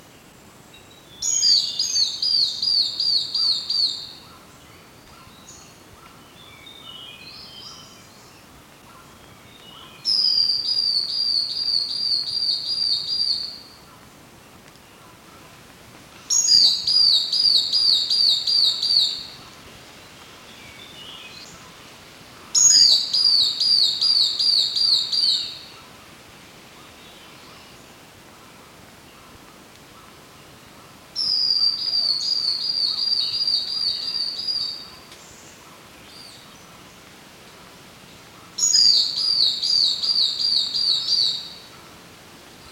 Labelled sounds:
Long-tailed Broadbill (Psarisomus dalhousiae)
- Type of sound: call
- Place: Cameron Highlands (near Tanah Rata), Pahang, Malaysia
- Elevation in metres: 1500
- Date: 1983-01-19 10:45
- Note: Small party in middle storey in tall montane forest on Gunung Jasar